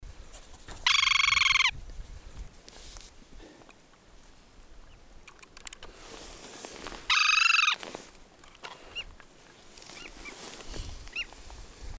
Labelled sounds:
Long-tailed Jaeger (Stercorarius longicaudus)
- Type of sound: alarm call
- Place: Sorsele, Västerbottens län, Sweden
- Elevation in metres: 850
- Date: 2015-07-08 15:00